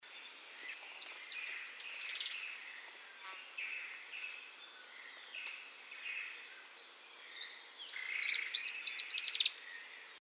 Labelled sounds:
Pallid Spinetail (Cranioleuca pallida)
- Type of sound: song
- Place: Boa Nova, BA - wet forest, Brazil
- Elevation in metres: 825
- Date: 2001-11-07 08:34